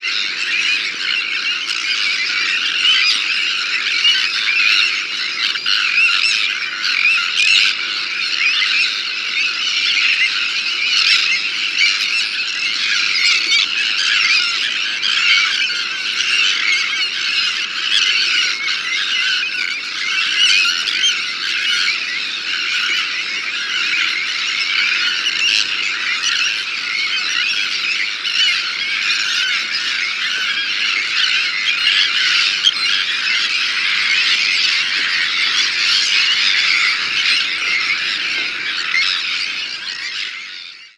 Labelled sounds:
Sandwich Tern (Thalasseus sandvicensis)
- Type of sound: call
- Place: Blakeney Point, Norfolk, United Kingdom
- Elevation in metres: 0
- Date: 2013-07-04 17:09